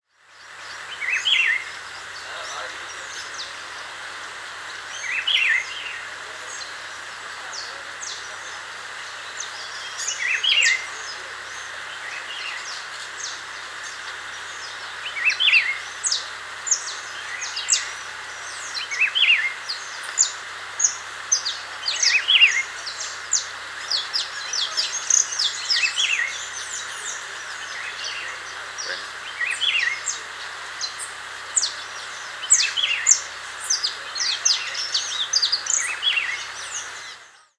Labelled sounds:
Rufous-browed Peppershrike (Cyclarhis gujanensis)
- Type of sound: song
- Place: Parque Nacional del Arroz (La Guaira)Estación Ferrocarril Caldas Viejo, Alvarado, Tolima, Colombia
- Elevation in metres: 400
- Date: 2020-01-10 13:47